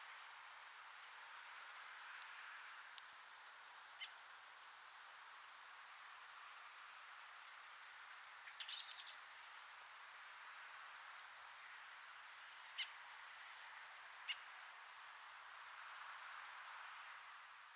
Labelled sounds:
Redwing (Turdus iliacus)
- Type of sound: call